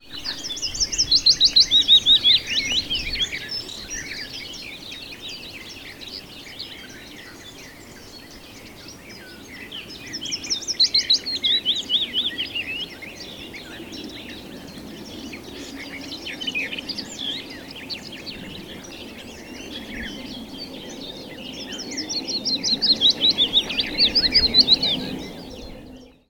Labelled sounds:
Willow Warbler (Phylloscopus trochilus)
- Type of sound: song
- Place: Crupet, Belgium
- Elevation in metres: 240
- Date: 2012-05-28 14:30